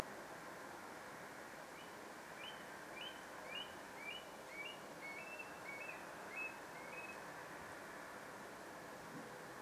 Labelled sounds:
Eurasian Stone-curlew (Burhinus oedicnemus)
- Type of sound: call, flight call, nocturnal flight call
- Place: Résidence Bichat (near Châlons-en-Champagne), Marne, Grand Est, France
- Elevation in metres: 90
- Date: 2024-03-10 22:00